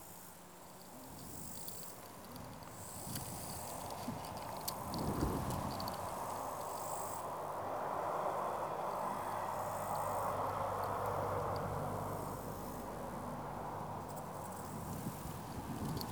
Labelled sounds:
Yersin's Grasshopper (Chorthippus yersini)
- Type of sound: calling song